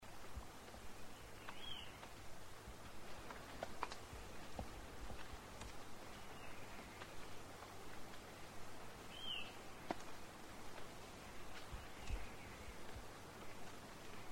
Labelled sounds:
Ochre-fronted Antpitta (Grallaricula ochraceifrons)
- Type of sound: song
- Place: below Abra Patricia, Peru
- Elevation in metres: 1850
- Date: 2006-06-05 08:30